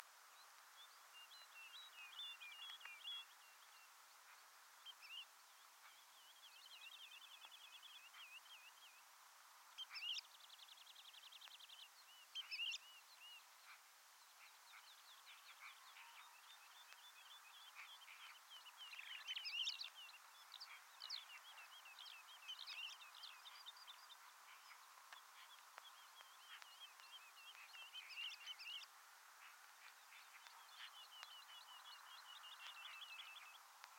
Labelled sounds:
Woodlark (Lullula arborea)
- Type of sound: flight call, song
- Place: Albussac, Corrèze, Nouvelle-Aquitaine, France
- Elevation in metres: 500
- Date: 2021-02-25 17:30